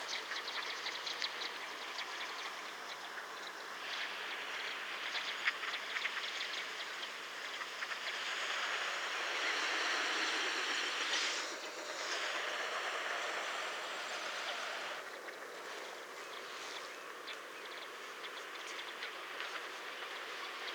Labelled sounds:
Northern Shoveler (Spatula clypeata)
- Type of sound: flight call
- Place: National Nature Reserve of the Somme (near Saint-Quentin-en-Tourmont), Somme, Hauts-de-France, France
- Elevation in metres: 10
- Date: 2023-02-04 09:00